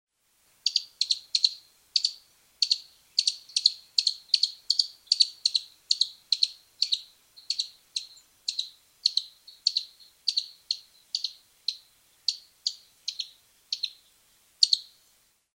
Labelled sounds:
White-throated Treerunner (Pygarrhichas albogularis)
- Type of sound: call
- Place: Parque Nacional Lanin (San Martin de Los Andes), Neuquen, Argentina
- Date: 2008-03-08